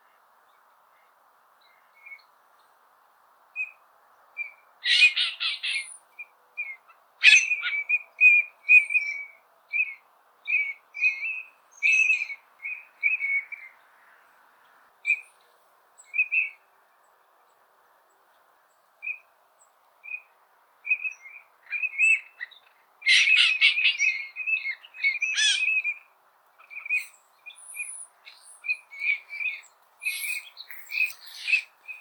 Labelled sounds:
Eurasian Teal (Anas crecca)